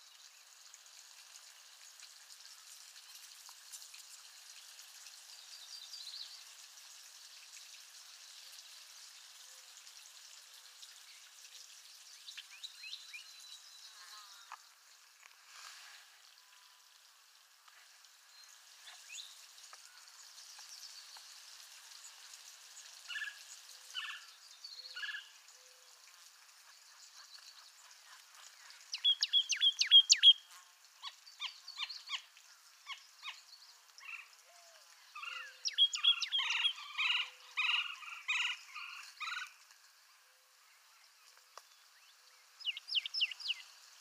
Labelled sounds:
Pyrrhuloxia (Cardinalis sinuatus)
- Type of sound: song